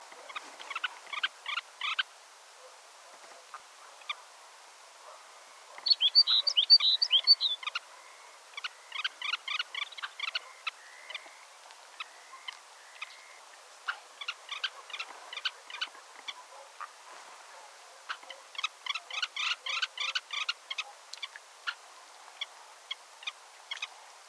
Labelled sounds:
Red-necked Phalarope (Phalaropus lobatus)
- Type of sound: call, song
- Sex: male
- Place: Longyearbyen, Svalbard, Norway
- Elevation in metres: 20
- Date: 2018-06-09 05:00
- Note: Zoom F4 Telinga MKII